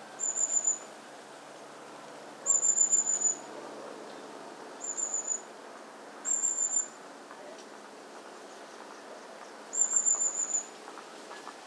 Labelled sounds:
Long-tailed Tit (Aegithalos caudatus)
- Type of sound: call